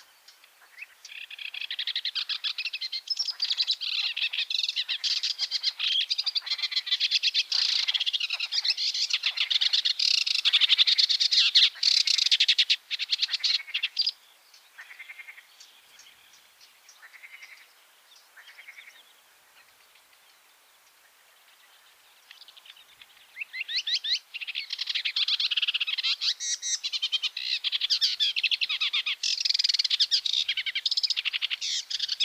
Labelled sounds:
Sykes's Warbler (Iduna rama)
- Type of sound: song